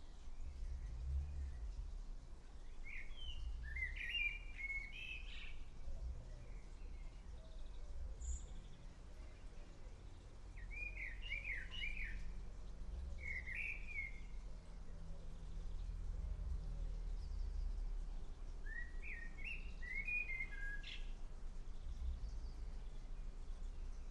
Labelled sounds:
Common Blackbird (Turdus merula)
- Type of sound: song